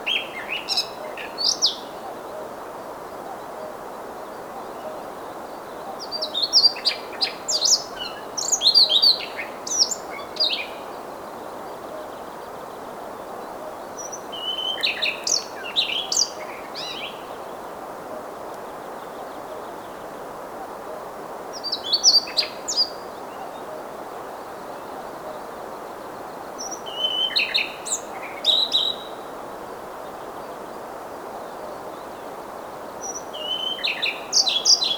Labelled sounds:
Siberian Rubythroat (Calliope calliope)